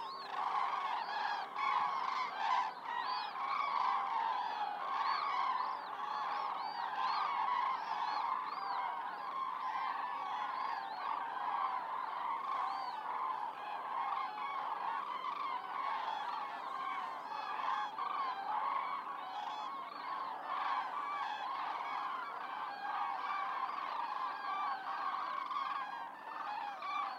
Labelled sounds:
Common Crane (Grus grus)